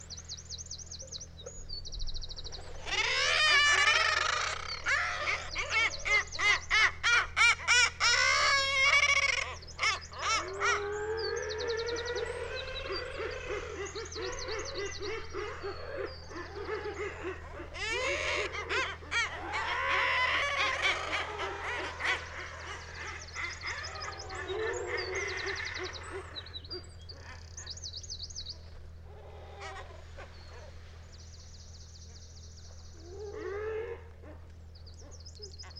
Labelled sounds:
Common Murre (Uria aalge)
- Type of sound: call
- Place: Wicklow, County Wicklow, Ireland
- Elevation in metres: 0
- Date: 2022-05-03 5:30